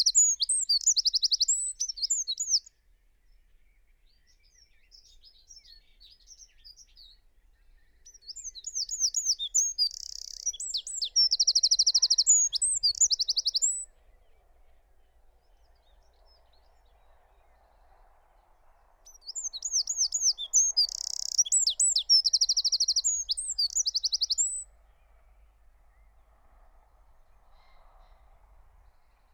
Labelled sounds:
Eurasian Wren (Troglodytes troglodytes)
- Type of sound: song